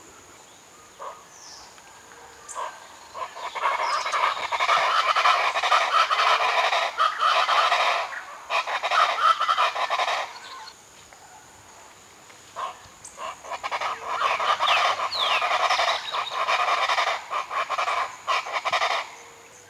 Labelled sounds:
Colombian Chachalaca (Ortalis columbiana)
- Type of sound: duet
- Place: Quebrada Madrigal, Cambao, Cundinamarca, Colombia
- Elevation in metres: 220
- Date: 2022-08-06 08:05
- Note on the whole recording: DCB 853-11